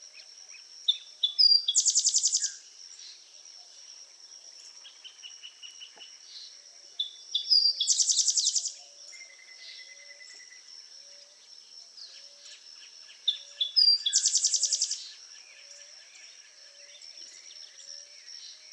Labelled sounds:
Rufous-winged Sparrow (Peucaea carpalis)
- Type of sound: song